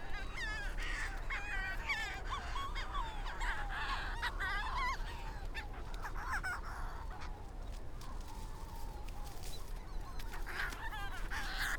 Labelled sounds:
Manx Shearwater (Puffinus puffinus)
- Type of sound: call